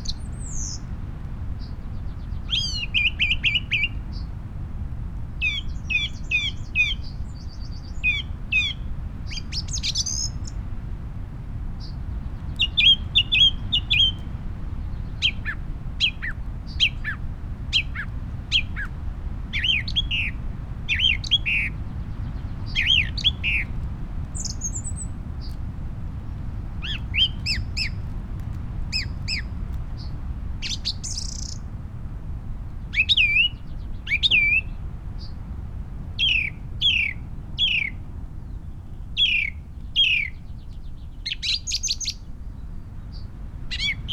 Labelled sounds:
Song Thrush (Turdus philomelos)
- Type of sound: song